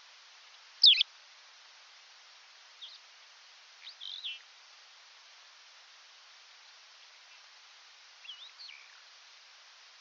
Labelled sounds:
Rudd's Lark (Heteromirafra ruddi)